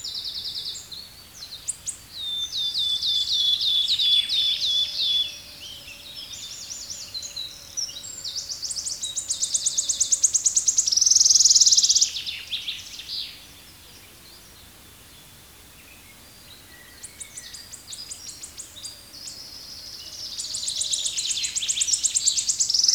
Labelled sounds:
Wood Warbler (Phylloscopus sibilatrix)
- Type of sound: song